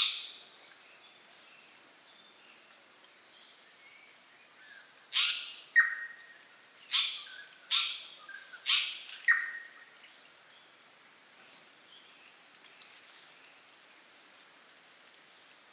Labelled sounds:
Greater Racket-tailed Drongo (Dicrurus paradiseus)